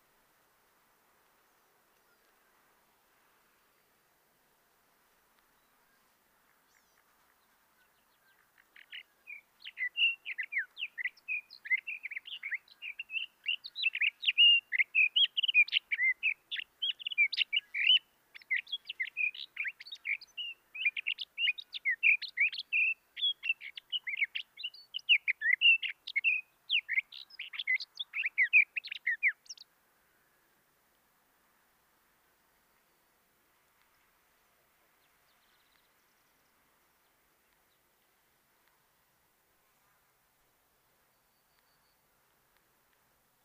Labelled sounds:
Sage Thrasher (Oreoscoptes montanus)
- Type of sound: song